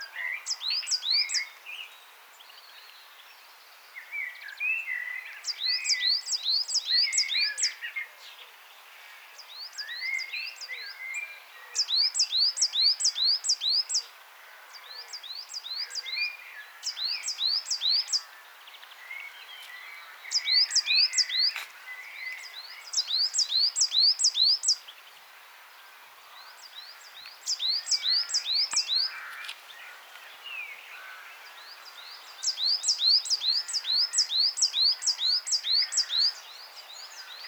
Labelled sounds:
Coal Tit (Periparus ater)
- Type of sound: song